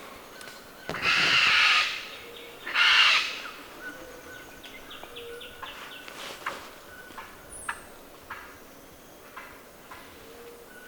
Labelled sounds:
Chestnut-fronted Macaw (Ara severus)
- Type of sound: flight call